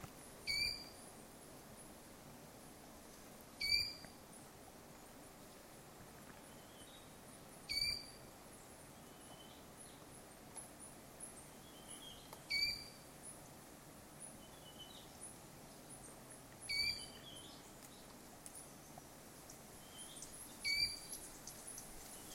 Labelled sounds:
Urrao Antpitta (Grallaria urraoensis)
- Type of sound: call
- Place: RNA Colibri del Sol, Urrao, dpto. Antioquia, Colombia
- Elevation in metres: 3262
- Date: 2011-02-01 9:04
- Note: After playback of song by researcher nearby. Individual #1. Distance to mic. 10m